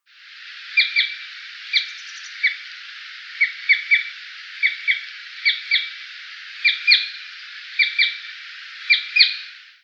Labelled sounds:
Red Crossbill (Loxia curvirostra)
- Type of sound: call
- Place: Riesewohld, Dithmarschen, Schleswig-Holstein, Germany
- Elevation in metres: 60